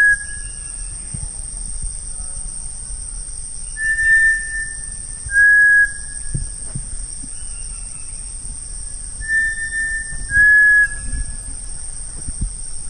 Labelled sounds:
Cinereous Tinamou (Crypturellus cinereus)
- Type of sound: song